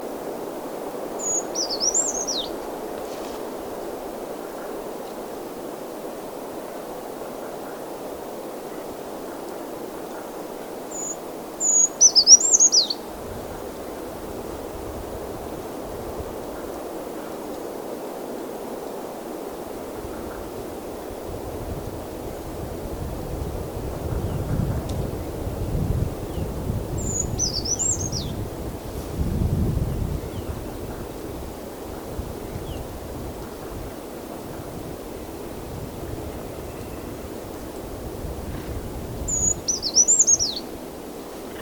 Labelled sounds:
Brown Creeper (Certhia americana)
- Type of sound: song
- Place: Banning Creek, United States
- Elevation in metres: 1800
- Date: 2014-02-09 09:30
- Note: Singing about 15 meters up a Ponderosa Pine